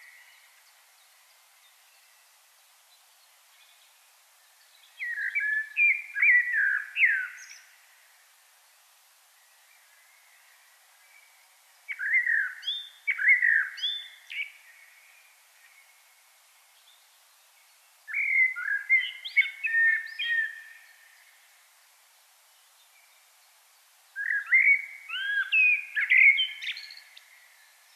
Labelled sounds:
Common Blackbird (Turdus merula)
- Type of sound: song